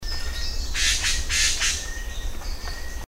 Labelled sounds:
White-headed Vanga (Artamella viridis)
- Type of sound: call
- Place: Chez Arol, Masoala NP, Madagascar
- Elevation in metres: 200
- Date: 2013-12-06 09:30